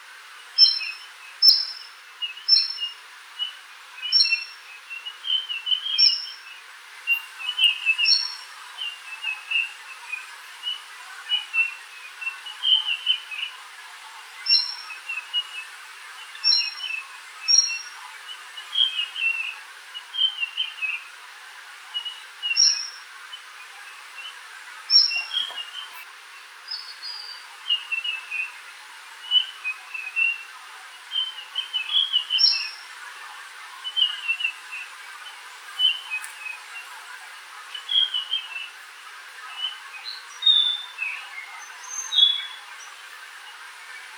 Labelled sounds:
White-starred Robin (Pogonocichla stellata)
- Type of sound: song
- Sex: male
- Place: Mullers Mountain Lodge, Lushoto, Tanga Region, Tanzania
- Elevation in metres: 1600
- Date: 2018-12-17 10:00
- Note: Part of XC453990 new edit and upload as wav